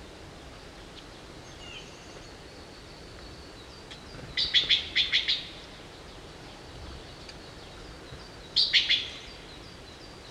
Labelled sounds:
Yellow-billed Blue Magpie (Urocissa flavirostris)
- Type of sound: call